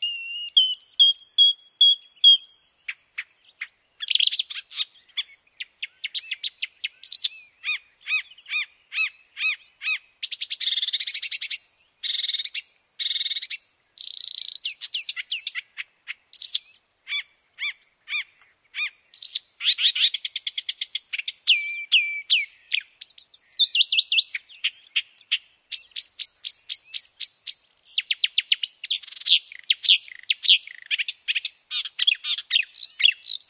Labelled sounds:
Marsh Warbler (Acrocephalus palustris)